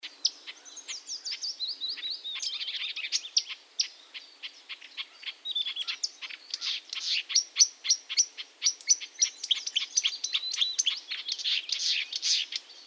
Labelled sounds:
Marsh Warbler (Acrocephalus palustris)
- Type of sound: alarm call, song
- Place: Haaksbergen, Haaksbergen, Overijssel, Netherlands
- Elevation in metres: 30
- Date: 2013-05-16 12:30
- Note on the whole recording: A minimal of five birds fighting for a place to breed